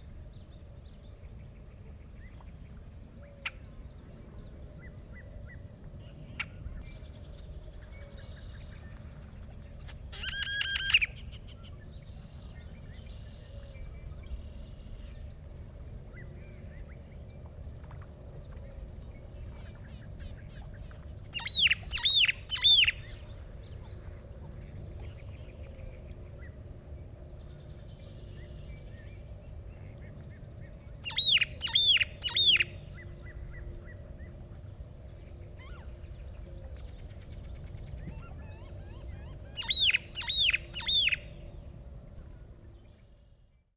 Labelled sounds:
Great-tailed Grackle (Quiscalus mexicanus)
- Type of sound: call